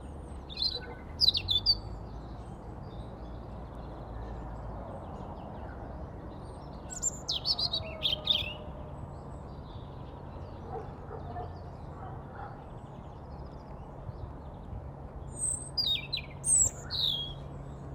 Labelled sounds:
European Robin (Erithacus rubecula)
- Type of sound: song
- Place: Mykolaiv, Mykolaivs'kyi district, Lviv Oblast, Ukraine
- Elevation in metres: 280
- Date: 2023-04-18 16:00